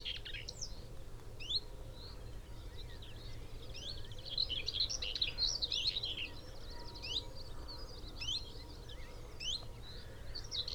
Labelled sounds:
Common Chiffchaff (Phylloscopus collybita)
- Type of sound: call
- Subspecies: collybita
- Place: Ryedale District (near Helperthorpe), North Yorkshire, England, United Kingdom
- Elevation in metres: 80
- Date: 2022-06-04 04:52